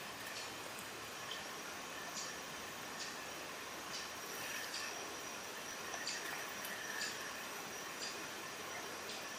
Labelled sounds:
Black-throated Mango (Anthracothorax nigricollis)
- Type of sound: call
- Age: adult
- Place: Taquaral de Goiás, Taquaral de Goiás, Goiás, Brazil
- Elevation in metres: 750
- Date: 2022-05-20 8:04